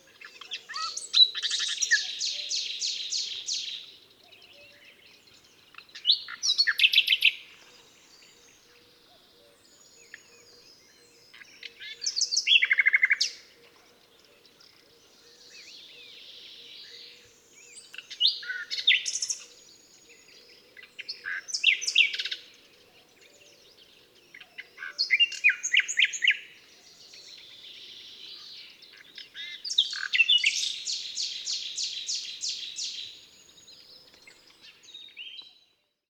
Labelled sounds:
Common Nightingale (Luscinia megarhynchos)
- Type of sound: song